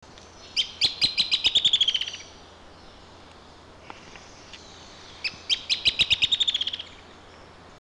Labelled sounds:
Creamy-crested Spinetail (Cranioleuca albicapilla)
- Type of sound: song
- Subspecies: albigula
- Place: Tambomachay - near Cusco city, Peru
- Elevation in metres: 3725
- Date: 2008-01-24 07:00
- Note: 2 songs